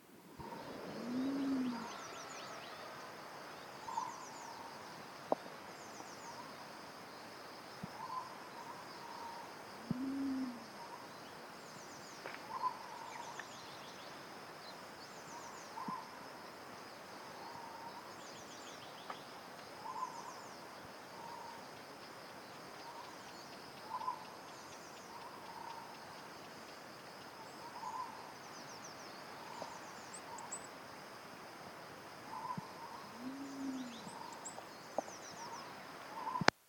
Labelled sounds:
Green Imperial Pigeon (Ducula aenea)
- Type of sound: call
- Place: Maurole, Kabupaten Ende, Nusa Tenggara Timur, Indonesia
- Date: 1998-08-31